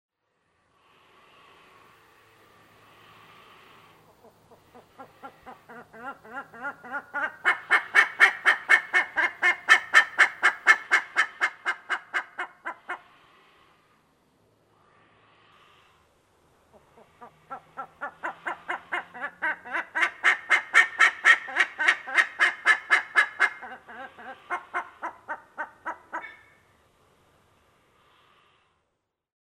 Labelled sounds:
Black-faced Ibis (Theristicus melanopis)
- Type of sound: call
- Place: Hotel Kau Yatun, El Calafate, Santa Cruz, Argentina
- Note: Roosting in 'Alamos' trees